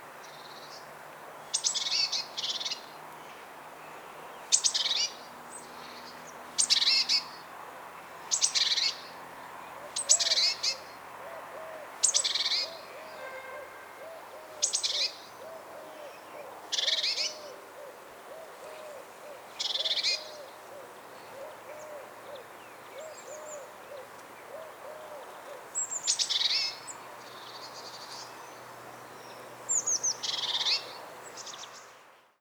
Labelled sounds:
Great Tit (Parus major)